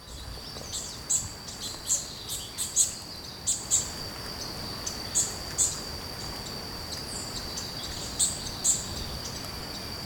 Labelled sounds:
Golden-crowned Warbler (Basileuterus culicivorus)
- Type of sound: begging call, call, dawn song, song
- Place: PP Urugua-i, Misiones, Argentina
- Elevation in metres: 320
- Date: 2019-04-03 09:00
- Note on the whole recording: Varios individuos de Basileuterus culicivorus vocalizando, algunos con esta llamada y otras realizando el canto común de la especie